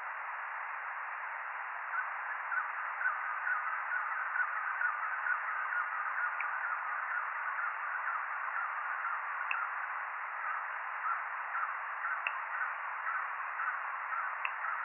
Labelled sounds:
Chestnut Wood Quail (Odontophorus hyperythrus)
- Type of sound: call